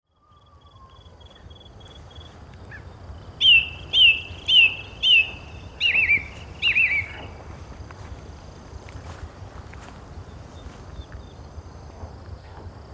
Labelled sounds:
White-collared Blackbird (Turdus albocinctus)
- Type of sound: song
- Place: Gangtey Palace, Paro, Bhutan
- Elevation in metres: 2300
- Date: 2018-06-04 09:00
- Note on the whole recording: Singing from treetop near farmhouse. Recorded in mono, using Røde NTG-3/MixPre-3